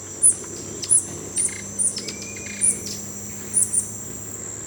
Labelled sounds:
Many-spotted Hummingbird (Taphrospilus hypostictus)
- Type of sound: call
- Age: adult
- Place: Cordillera Escalera, Koepcke's Hermit feeding station, San Martin, Peru
- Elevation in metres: 750
- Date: 2022-11-07 14:00